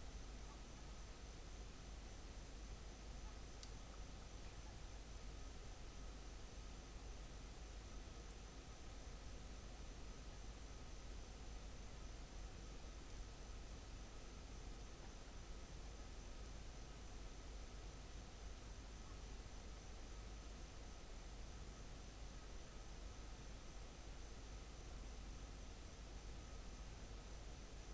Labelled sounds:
Eurasian Bittern (Botaurus stellaris)
- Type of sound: nocturnal flight call